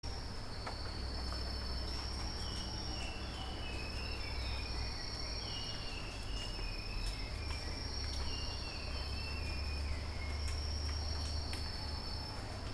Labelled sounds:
Puff-throated Babbler (Pellorneum ruficeps)
- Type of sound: song
- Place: Tambon Mae Win, Amphoe Mae Wang, Chang Wat Chiang Mai, Thailand
- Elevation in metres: 460
- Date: 2018-11-05 06:30